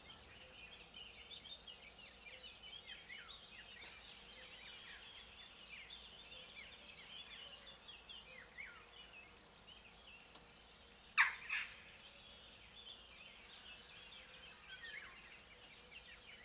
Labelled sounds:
Common Swift (Apus apus)
- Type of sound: flight call